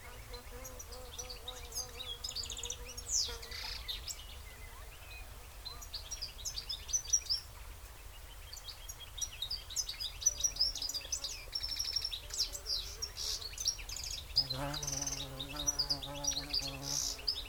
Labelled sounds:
European Goldfinch (Carduelis carduelis)